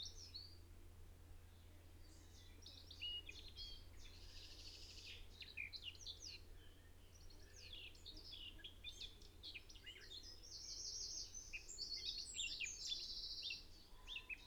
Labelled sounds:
Eurasian Blackcap (Sylvia atricapilla)
- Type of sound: song